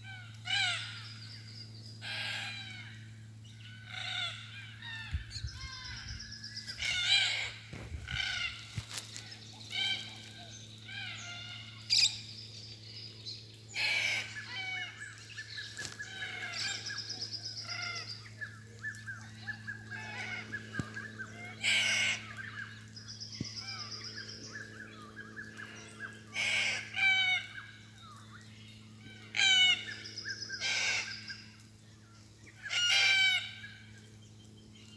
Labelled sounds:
Red-tailed Black Cockatoo (Calyptorhynchus banksii)
- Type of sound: call